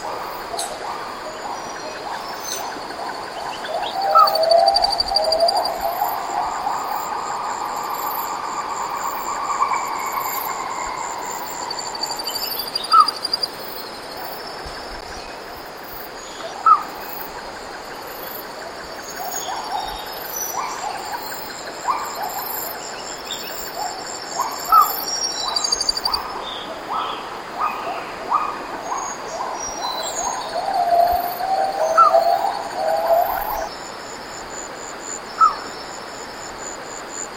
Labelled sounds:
Bornean Banded Pitta (Hydrornis schwaneri)
- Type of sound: call
- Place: Paya Maga, Sarawak, Borneo, Malaysia
- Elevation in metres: 1200
- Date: 2014-11-02 10:00